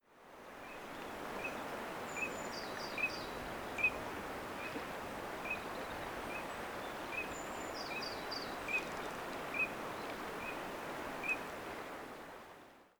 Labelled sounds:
Eurasian Teal (Anas crecca)
- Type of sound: call
- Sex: male
- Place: Tinja, Gouvernorat de Bizerte, Tunisia
- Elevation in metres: 50
- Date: 2016-02-03 14:40